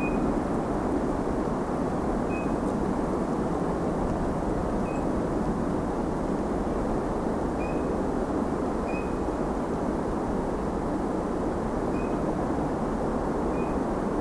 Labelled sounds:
Eurasian Bullfinch (Pyrrhula pyrrhula)